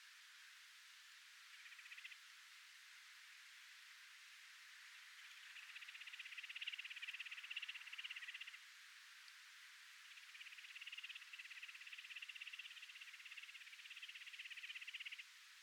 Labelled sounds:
Red-breasted Nuthatch (Sitta canadensis)
- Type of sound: call
- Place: Fort Collins, Larimer County, Colorado, United States
- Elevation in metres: 1600
- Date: 2016-03-14 10:30
- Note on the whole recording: Residential neighborhood with scattered large trees. Recording edited for clarity